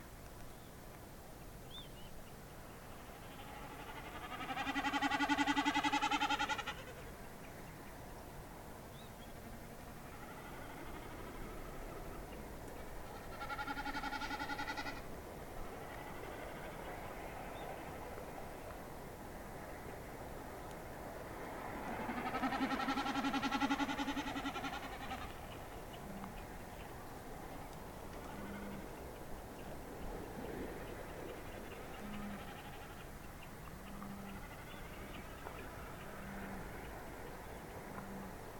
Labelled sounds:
Common Snipe (Gallinago gallinago)
- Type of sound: drumming, flight call, song
- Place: Belmullet, Mayo, County Mayo, Ireland
- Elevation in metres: 10
- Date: 2022-06-06 23:30